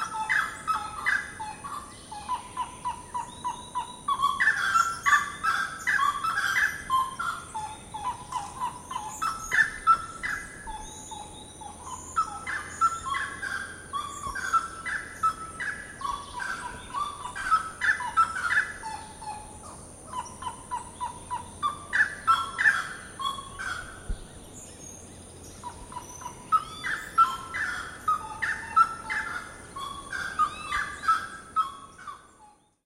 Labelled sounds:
Grey-cowled Wood Rail (Aramides cajaneus)
- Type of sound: call